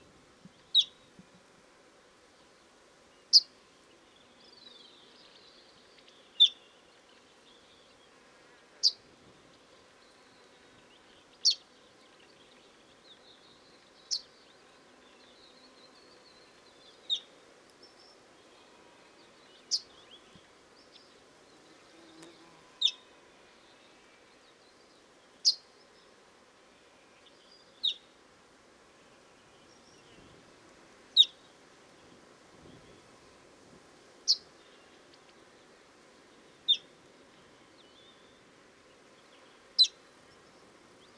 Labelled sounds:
Cretzschmar's Bunting (Emberiza caesia)
- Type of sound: alarm call
- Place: Lesvos, Northern Aegean, Egeo, Greece
- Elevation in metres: 100
- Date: 2016-05-26 13:00